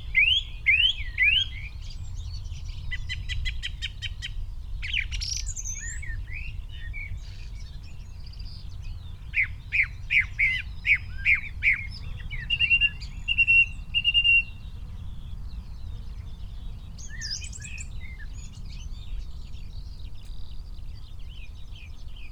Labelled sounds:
Song Thrush (Turdus philomelos)
- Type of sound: song